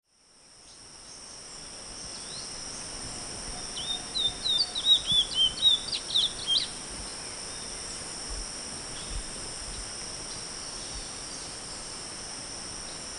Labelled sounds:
Chestnut-bellied Seed Finch (Sporophila angolensis)
- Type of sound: song
- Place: Régina, Inselberg Virginie, French Guiana
- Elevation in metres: 100
- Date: 2011-05-28